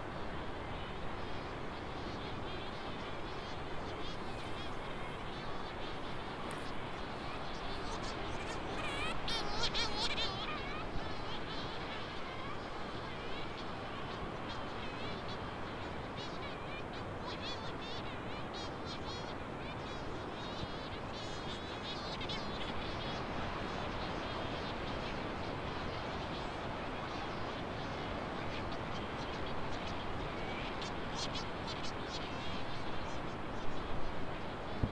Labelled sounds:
Cory's Shearwater (Calonectris borealis)